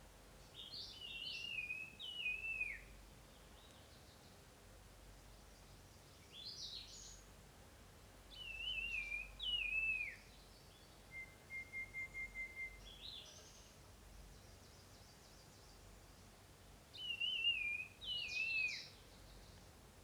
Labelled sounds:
Black-faced Laughingthrush (Trochalopteron affine)
- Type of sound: song
- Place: Wawu Shan (summit), Sichuan, China
- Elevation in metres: 1700
- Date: 2022-06-08 16:44